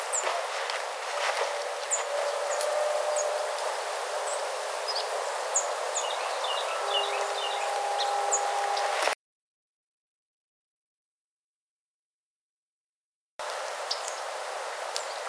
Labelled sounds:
Field Sparrow (Spizella pusilla)
- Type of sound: call
- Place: Sandy Hook, Monmouth Co., NJ, United States
- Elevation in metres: 0
- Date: 2020-11-27 07:00